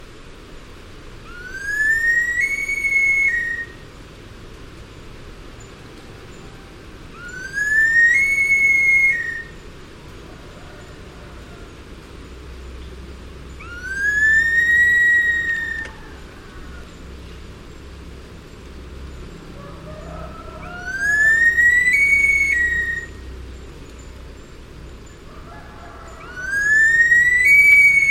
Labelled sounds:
Green-backed Kingfisher (Actenoides monachus)
- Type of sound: song
- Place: Sulawesi: Tangkoko hills, Indonesia
- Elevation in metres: 90
- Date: 2017-07-28 06:00